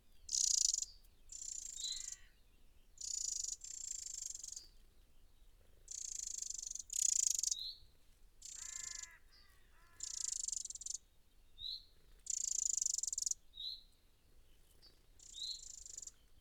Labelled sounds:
Eurasian Wren (Troglodytes troglodytes)
- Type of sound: call